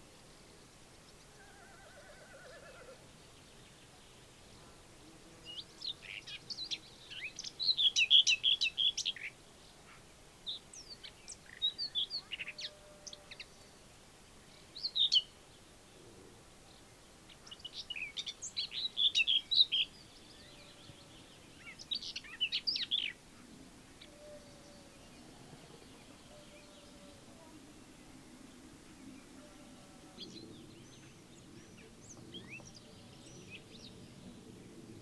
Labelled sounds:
Common Whitethroat (Curruca communis)